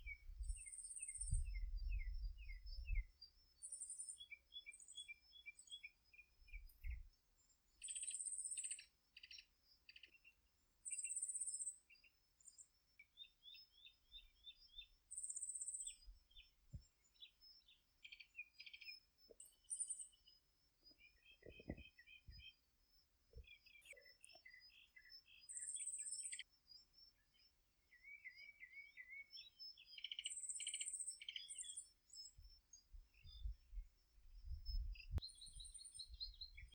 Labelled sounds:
Yellow-faced Grassquit (Tiaris olivaceus)
- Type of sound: song
- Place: Guantanamo Bay Naval Station, Cuba
- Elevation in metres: 50
- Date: 2018-04-20 12:30
- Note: bird was singing in a tree above me. audio has been noise reduced